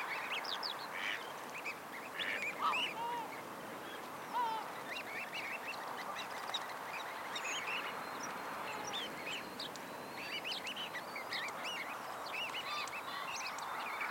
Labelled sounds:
Dunlin (Calidris alpina)
- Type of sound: call